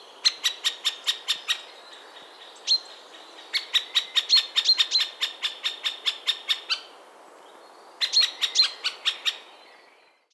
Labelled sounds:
Middle Spotted Woodpecker (Dendrocoptes medius)
- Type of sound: call
- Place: Corcelles-Cormondrèche, Boudry, Canton of Neuchâtel, Switzerland
- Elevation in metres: 700
- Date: 2021-04-11 13:30